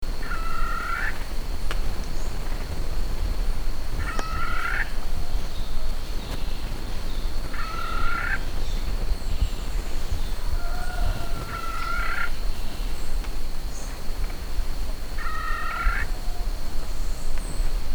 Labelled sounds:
Ruddy Foliage-gleaner (Clibanornis rubiginosus)
- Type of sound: subsong
- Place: Mindo, San Miguel de los Bancos, Pichincha, Ecuador
- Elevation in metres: 1300
- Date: 2020-08-23 07:18